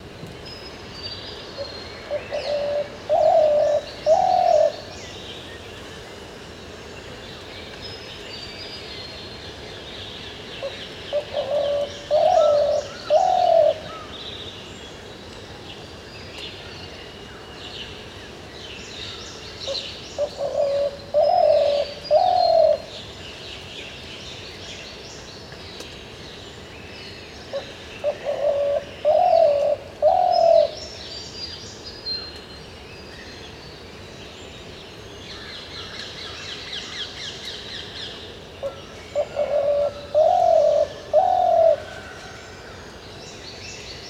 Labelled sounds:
Spotted Dove (Spilopelia chinensis)
- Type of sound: call, song
- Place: Karwapani-Asarori Fireline, Dehradun, Uttarakhand, India
- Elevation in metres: 600
- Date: 2016-04-16 06:30